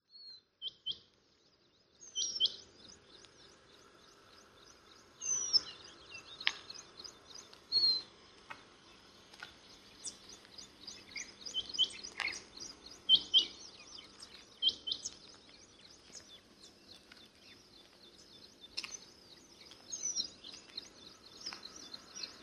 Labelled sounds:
Rain Quail (Coturnix coromandelica)
- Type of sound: call
- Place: Fulgaon, Jalgaon, Maharashtra, India
- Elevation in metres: 200
- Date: 2016-08-17